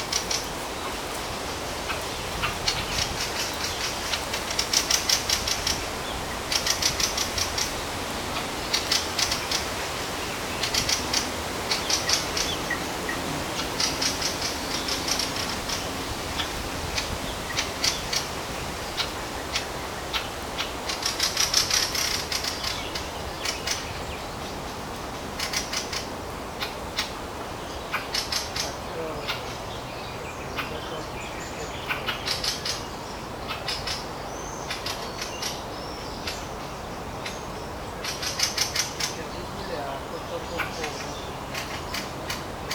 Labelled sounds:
Fieldfare (Turdus pilaris)
- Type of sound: alarm call